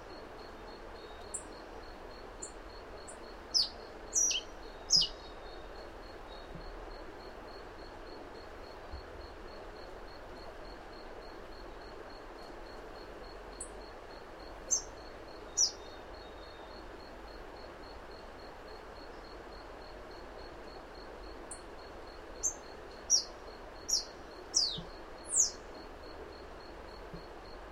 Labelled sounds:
Rusty-crowned Ground Sparrow (Melozone kieneri)